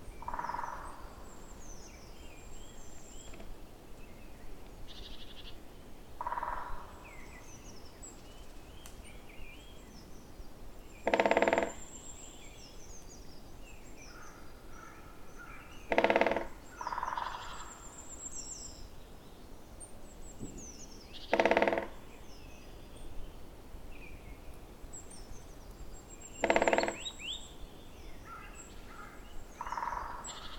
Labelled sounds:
Great Spotted Woodpecker (Dendrocopos major)
- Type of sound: drumming